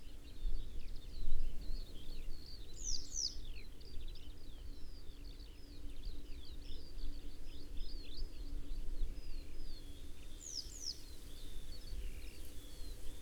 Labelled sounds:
Western Yellow Wagtail (Motacilla flava)
- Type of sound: call, flight call
- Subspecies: flavissima
- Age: adult
- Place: Ryedale District (near West Lutton), North Yorkshire, England, United Kingdom
- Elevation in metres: 120
- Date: 2021-06-03 07:00